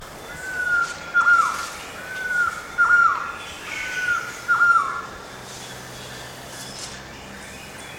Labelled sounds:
White-tipped Quetzal (Pharomachrus fulgidus)
- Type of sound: song
- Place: Rancho Grande area, Aragua, Venezuela
- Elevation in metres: 1200
- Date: 1993-03-19
- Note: ID certainty 100%. (Archiv. tape 3 side B track 17 seq. A)